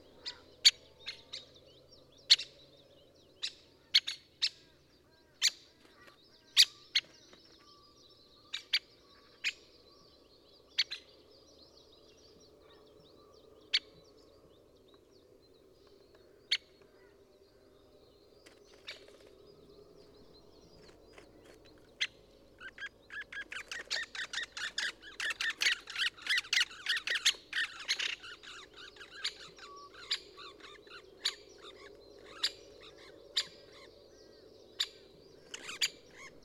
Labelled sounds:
White-winged Woodpecker (Dendrocopos leucopterus)
- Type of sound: call
- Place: Kocsu, Kazakhstan
- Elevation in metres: 228
- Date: 2011-04-07 08:14